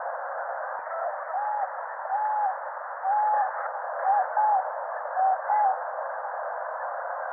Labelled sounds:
Common Crane (Grus grus)
- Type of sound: call
- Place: Labenne, Landes forest, Aquitaine, France
- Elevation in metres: 0
- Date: 2014-01-21 19:00
- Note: In the beginning of night at the edge of a lake. Atypical calls of Strix aluco or other bird? Thank you in advance for your answers. Bernard Identification by Piotr Szczypinski and Philippe Verbelen